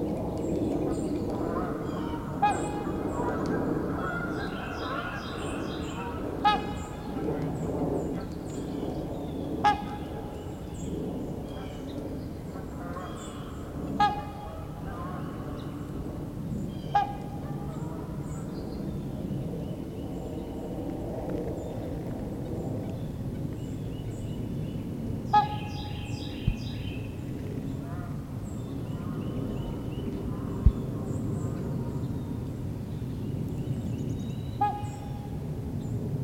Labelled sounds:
Trumpeter Swan (Cygnus buccinator)
- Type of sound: call